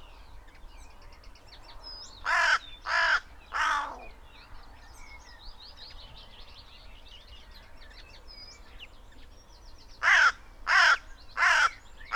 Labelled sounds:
Carrion Crow (Corvus corone)
- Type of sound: call